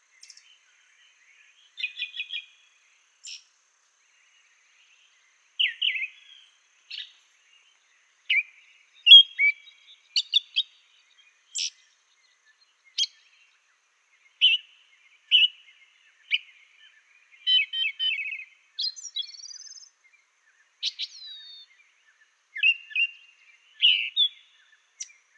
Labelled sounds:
Black Thrush (Turdus infuscatus)
- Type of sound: song